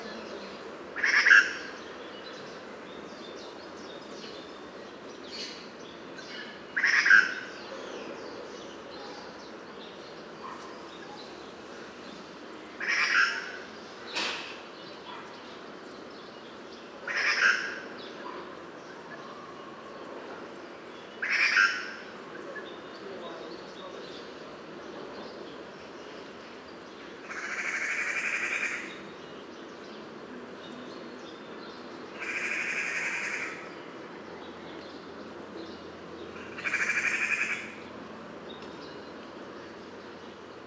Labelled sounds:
Grey Treepie (Dendrocitta formosae)
- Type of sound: song
- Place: Nuannuan, Taiwan
- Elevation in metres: 280
- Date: 2020-03-27 17:30